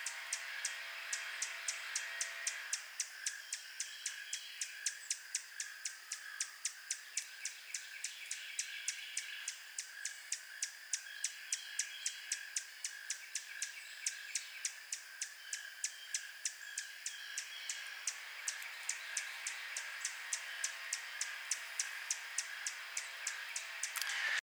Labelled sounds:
Buff-bellied Hummingbird (Amazilia yucatanensis)
- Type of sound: call